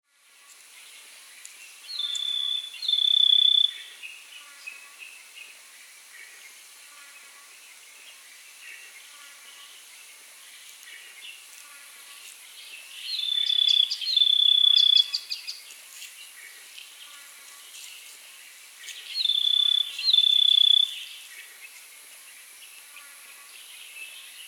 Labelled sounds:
Chestnut-throated Apalis (Apalis porphyrolaema)
- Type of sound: song
- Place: Ruhija, Bwindi Impenetrable Forest, Kisoro, Western Region, Uganda
- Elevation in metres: 2400
- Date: 2015-02-26 09:25
- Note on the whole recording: One individual moving through canopy. Habitat: primary montane forest